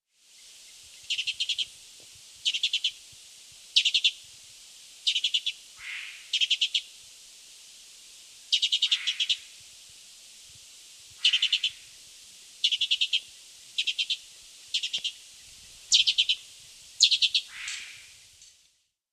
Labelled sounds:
Mountain Wren (Troglodytes solstitialis)
- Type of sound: call
- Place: Manu road high, Peru
- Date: 2009-07-19 07:00
- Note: ID certainty 100%. (Archiv. tape 541 side A track 47 seq. A)